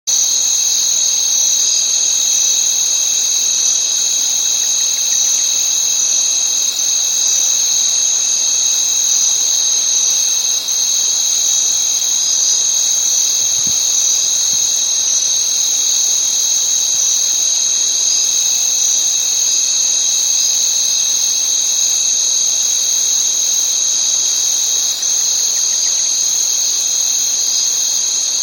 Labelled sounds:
Buff-collared Nightjar (Antrostomus ridgwayi)
- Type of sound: call
- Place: 6km NW Gracias, Lempira, Honduras
- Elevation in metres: 740
- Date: 2015-03-15 19:00
- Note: Bird calling from some distance away, a lot of interference with insects and wind. Bird's calls can be heard at 00:04 and 00:24